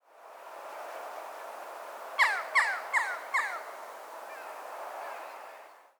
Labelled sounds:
Western Jackdaw (Coloeus monedula)
- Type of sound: call, flight call
- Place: Tartu, Tartu City, Tartu maakond, Estonia
- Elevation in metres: 70
- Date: 2023-08-14 05:00